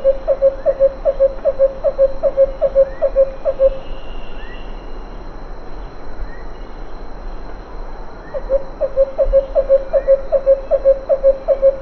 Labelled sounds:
Golden-whiskered Barbet (Psilopogon chrysopogon)
- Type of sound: song